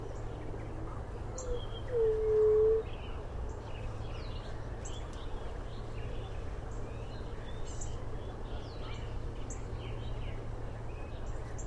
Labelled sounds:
White-tipped Dove (Leptotila verreauxi)
- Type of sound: song
- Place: Tamux, Ciudad Victoria, Ciudad Victoria, Tamaulipas, Mexico
- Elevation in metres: 320
- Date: 2016-03-30 17:00